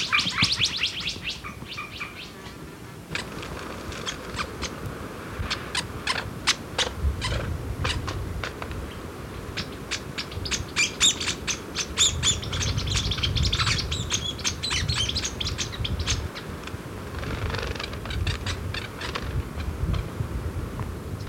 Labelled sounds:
Tit-like Dacnis (Xenodacnis parina)
- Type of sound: song